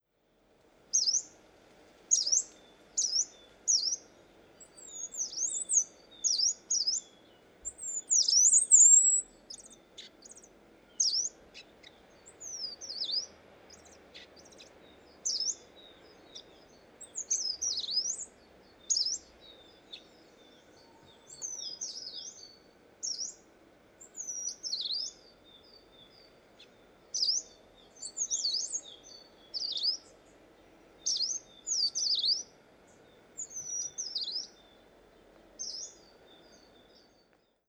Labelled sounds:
Yellow-browed Warbler (Phylloscopus inornatus)
- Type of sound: song
- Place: Muchinka, Russian Federation
- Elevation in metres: 160
- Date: 2016-05-19 07:00